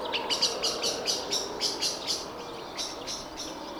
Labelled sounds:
Common Blackbird (Turdus merula)
- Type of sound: alarm call
- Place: Gedser, Danmarksgade, Denmark
- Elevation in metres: 8
- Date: 2017-05-21 05:52